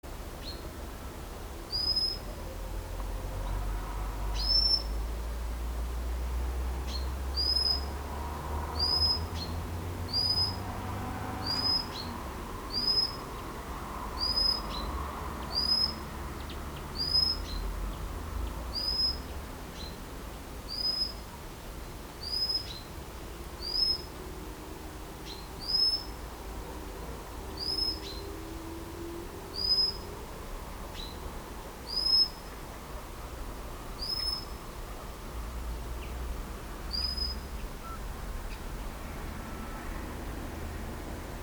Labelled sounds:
Common Sandpiper (Actitis hypoleucos)
- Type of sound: call
- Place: Alushta, Russian Federation
- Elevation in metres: 160
- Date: 2016-08-06 10:00